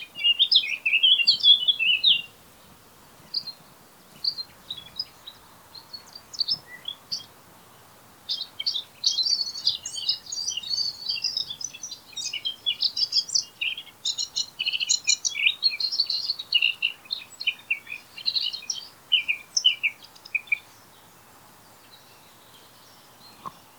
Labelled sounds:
Eurasian Blackcap (Sylvia atricapilla)
- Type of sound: song